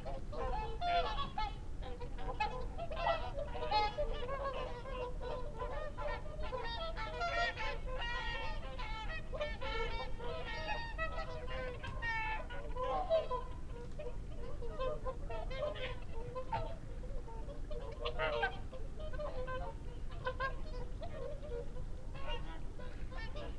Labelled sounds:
Whooper Swan (Cygnus cygnus)